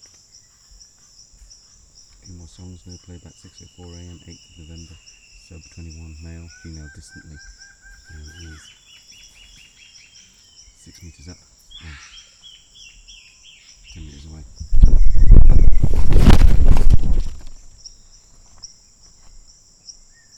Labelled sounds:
Plain-winged Antshrike (Thamnophilus schistaceus)
- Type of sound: song